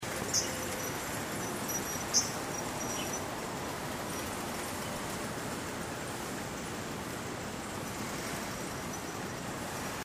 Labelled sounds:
Arctic Warbler (Phylloscopus borealis)
- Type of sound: call
- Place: Da’an District (near Taipei), Taipei City, Taiwan
- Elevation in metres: 10
- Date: 2013-10-30 08:10